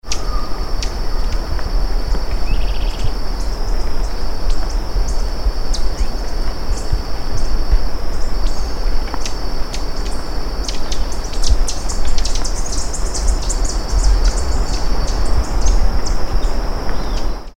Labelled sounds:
Paradise Tanager (Tangara chilensis)
- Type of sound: call
- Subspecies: chilensis
- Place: Above Cirialo, Cusco, Peru
- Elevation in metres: 1700
- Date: 2009-03-31 10:00
- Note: Flock perched then in flight